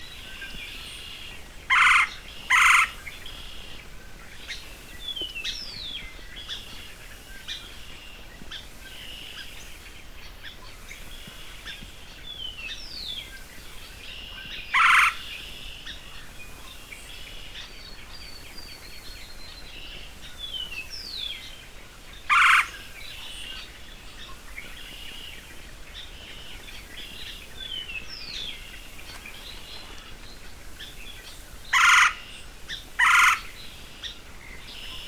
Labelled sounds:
Red-bellied Woodpecker (Melanerpes carolinus)
- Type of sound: call
- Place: Sequoyah NWR, OK, United States
- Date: 1998-03-20 07:00
- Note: ID certainty 100%. (Archiv. tape 75 side A track 37 seq. A)